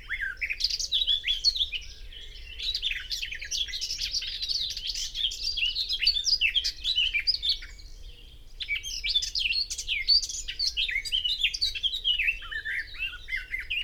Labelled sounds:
Garden Warbler (Sylvia borin)
- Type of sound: song